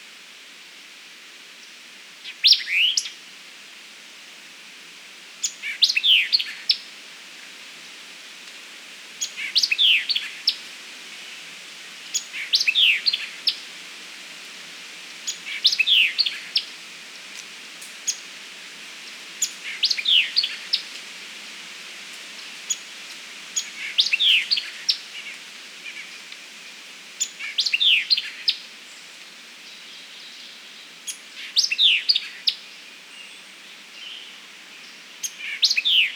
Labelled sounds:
White-eyed Vireo (Vireo griseus)